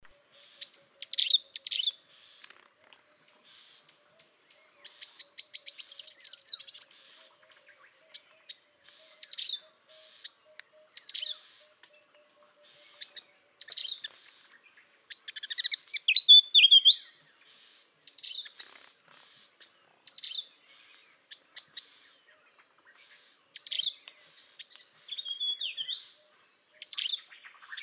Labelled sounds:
Livingstone's Flycatcher (Erythrocercus livingstonei)
- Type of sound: song
- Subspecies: livingstonei
- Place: Gwabi River Lodge, Chirundu, Southern Province, Zambia
- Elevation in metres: 400
- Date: 2021-12-23